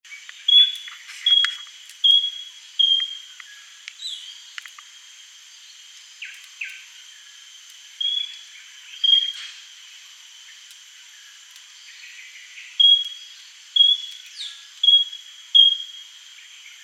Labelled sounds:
Greater Racket-tailed Drongo (Dicrurus paradiseus)
- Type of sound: call
- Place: Telok Blangah Hill Park, Singapore
- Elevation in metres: 70
- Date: 2020-03-29 08:19